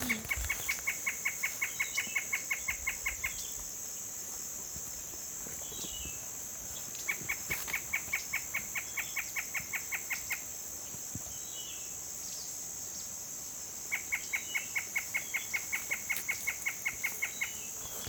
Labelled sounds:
Black-hooded Antshrike (Thamnophilus bridgesi)
- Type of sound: song
- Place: Provincia de Puntarenas, Costa Rica
- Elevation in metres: 1000
- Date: 2015-12-23 11:02
- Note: Singing from forest edge along road